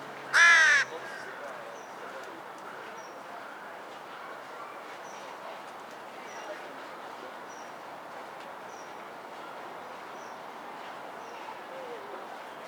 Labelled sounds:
Carrion Crow (Corvus corone)
- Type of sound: call